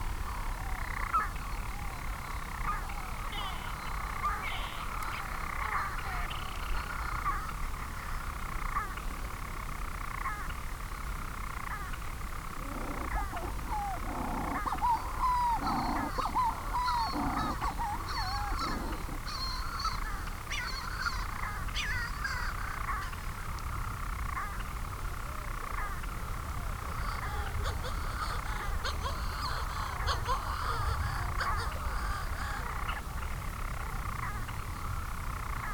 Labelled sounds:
Manx Shearwater (Puffinus puffinus)